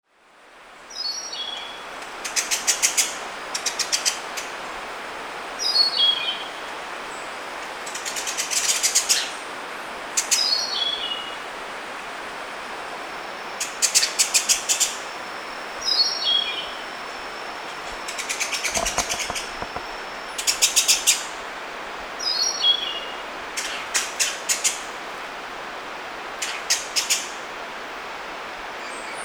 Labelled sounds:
Red-crowned Ant Tanager (Habia rubica)
- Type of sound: call
- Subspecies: rubicoides
- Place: Cusuco National Park, Honduras
- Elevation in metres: 1300
- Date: 2012-07-13 17:00